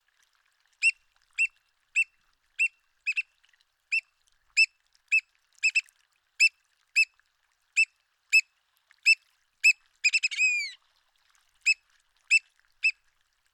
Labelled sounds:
American Oystercatcher (Haematopus palliatus)
- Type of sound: alarm call
- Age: adult
- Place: Ahome, Sinaloa, Mexico
- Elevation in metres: 0
- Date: 2020-06-29 08:30